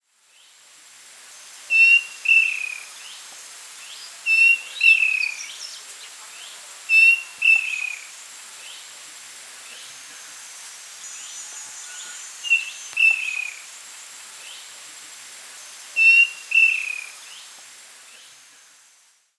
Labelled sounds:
Striped Kingfisher (Halcyon chelicuti)
- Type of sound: call
- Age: adult
- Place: Modou's Bunting Place, Gambia
- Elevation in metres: 20
- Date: 2021-11-26 11:27